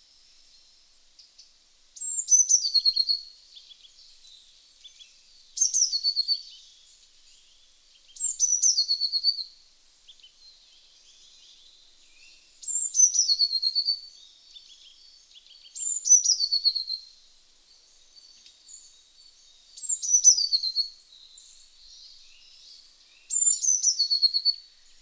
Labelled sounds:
Eurasian Blue Tit (Cyanistes caeruleus)
- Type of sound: song